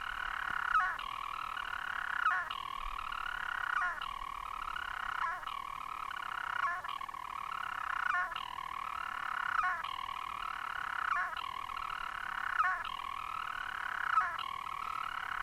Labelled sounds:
European Storm Petrel (Hydrobates pelagicus)
- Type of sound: song